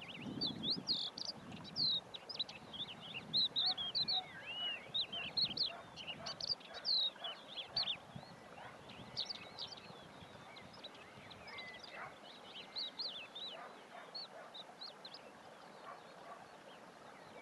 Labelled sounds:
Crested Lark (Galerida cristata)